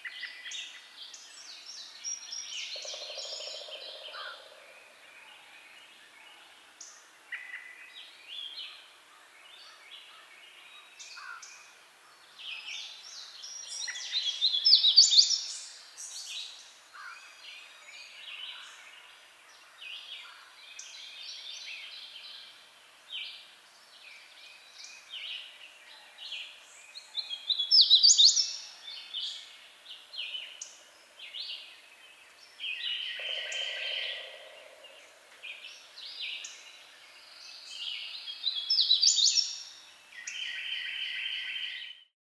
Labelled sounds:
Hooded Warbler (Setophaga citrina)
- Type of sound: song